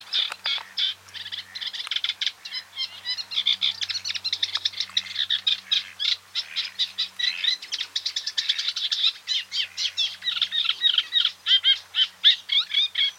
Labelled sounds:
Eurasian Reed Warbler (Acrocephalus scirpaceus)
- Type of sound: song
- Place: Área Metropolitana de Sevilla (near Utrera), Sevilla, Andalucía, Spain
- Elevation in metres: 0
- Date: 2018-03-31 15:00